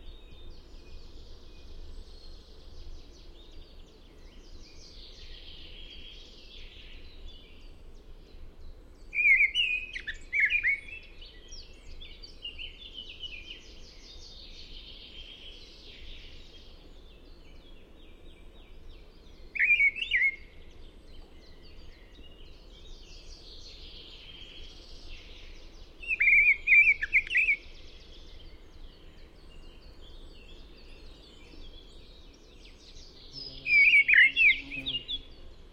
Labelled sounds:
Mistle Thrush (Turdus viscivorus)
- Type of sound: song